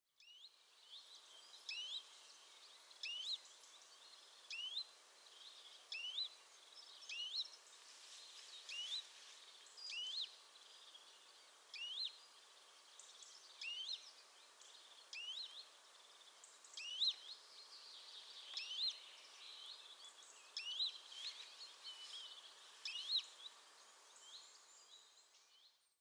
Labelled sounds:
Western Bonelli's Warbler (Phylloscopus bonelli)
- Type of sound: call
- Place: Uddel, Apeldoorn, Gelderland, Netherlands
- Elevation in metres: 40
- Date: 2021-05-17 18:46